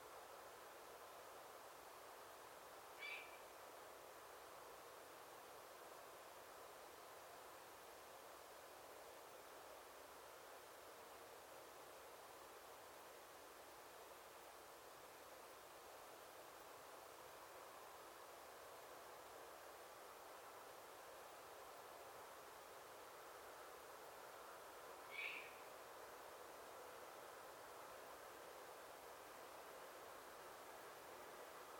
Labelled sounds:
Grey Heron (Ardea cinerea)